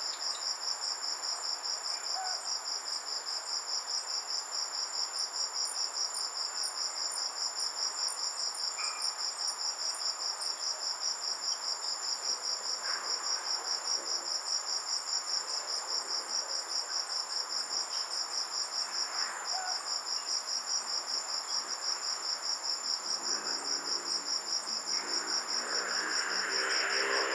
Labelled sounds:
Sunda Scops Owl (Otus lempiji)
- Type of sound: call